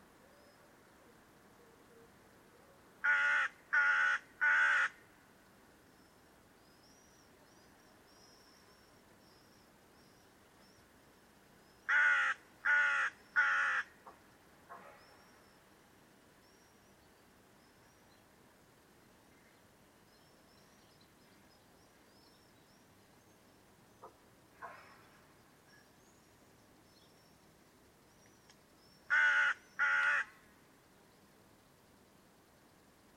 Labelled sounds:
Hooded Crow (Corvus cornix)
- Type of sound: call